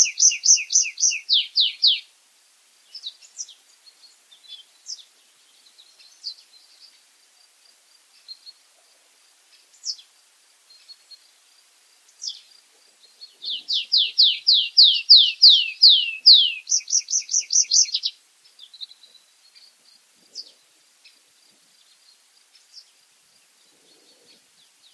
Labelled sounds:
Tree Pipit (Anthus trivialis)
- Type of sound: song